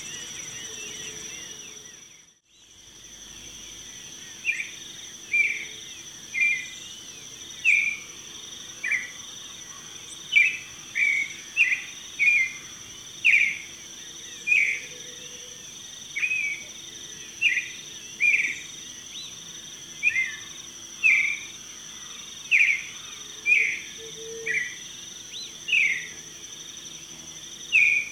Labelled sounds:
Maranon Thrush (Turdus maranonicus)
- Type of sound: song